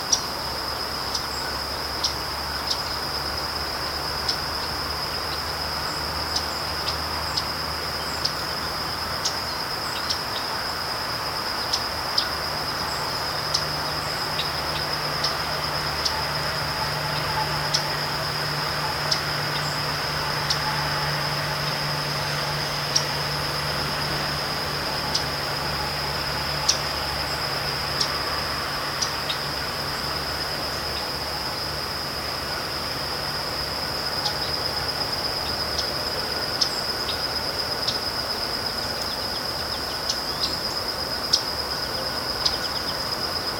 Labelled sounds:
Myrtle Warbler (Setophaga coronata)
- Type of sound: Chip, call
- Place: Ernest Oros Nature Preserve, Avenel, New Jersey, United States
- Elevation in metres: 0
- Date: 2020-10-21 07:30
- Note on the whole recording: Freshwater Swamp